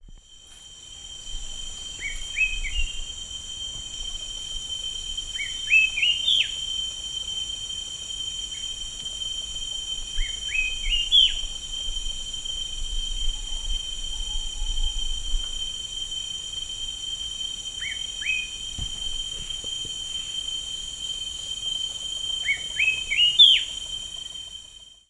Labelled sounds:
White-chested Babbler (Pellorneum rostratum)
- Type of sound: song
- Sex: male
- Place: Sungai Wain Protection Forest, East Kalimantan, Borneo, Indonesia
- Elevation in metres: 100
- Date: 2015-03-28 08:30